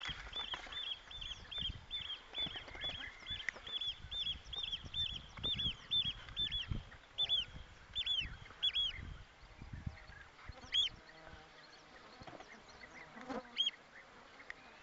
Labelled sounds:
Eurasian Oystercatcher (Haematopus ostralegus)
- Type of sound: flight call
- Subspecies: longipes
- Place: Russian Federation Alatyrsky District, Chuvashia, Russian Federation
- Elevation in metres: 80
- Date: 2013-06-08 15:00